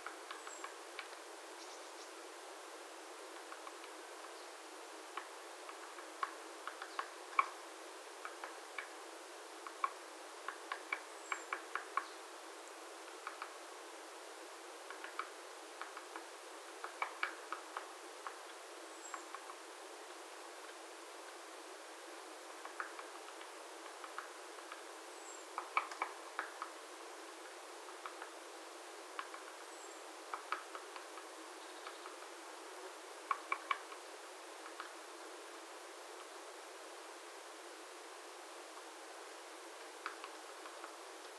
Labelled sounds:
Great Spotted Woodpecker (Dendrocopos major)